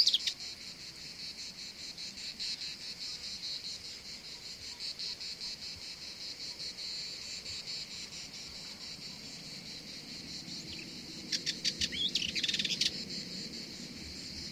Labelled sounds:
Sardinian Warbler (Curruca melanocephala)
- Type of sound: song